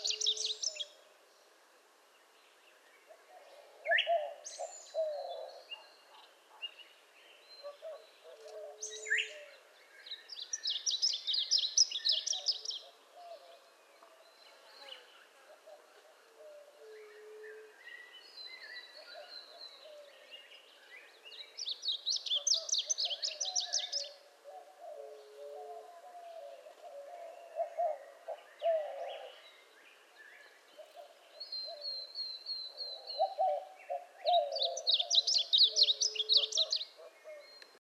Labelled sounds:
Varied Bunting (Passerina versicolor)
- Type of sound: song